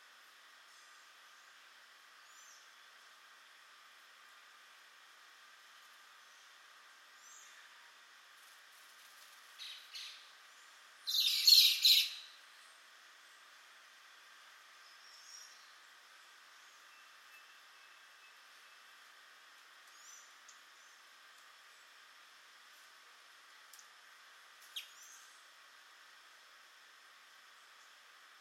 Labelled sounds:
Social Flycatcher (Myiozetetes similis)
- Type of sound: song